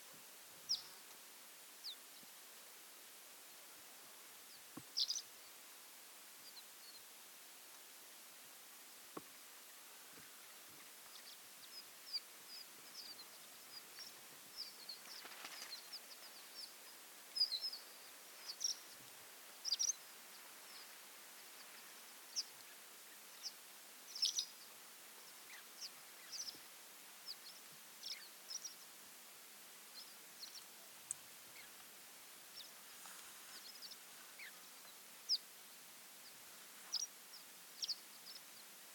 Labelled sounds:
Horned Lark (Eremophila alpestris)
- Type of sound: call, flight call
- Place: Casner Tank, Coconino County, Arizona, United States
- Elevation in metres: 1800
- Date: 2014-11-21 12:15